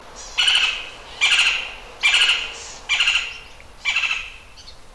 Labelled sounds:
Velasquez's Woodpecker (Melanerpes santacruzi)
- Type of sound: call
- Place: Tehuantepec, Oaxaca, Mexico
- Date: 2001-03-16 09:30